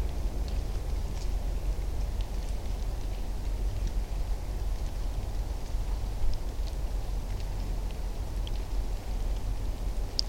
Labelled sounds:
Ural Owl (Strix uralensis)
- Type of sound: song